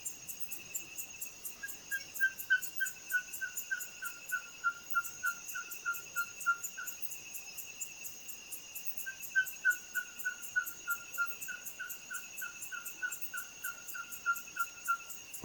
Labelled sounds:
Ferruginous Pygmy Owl (Glaucidium brasilianum)
- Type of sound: call, song
- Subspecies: brasilianum
- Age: adult
- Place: Reserva de Usos Múltiples Guaraní (RUMG), departamento Guaraní, Misiones, Argentina
- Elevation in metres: 500
- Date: 2019-03-31 19:00
- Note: Borde de selva. Selva Atlántica Interior. Biósfera Yabotí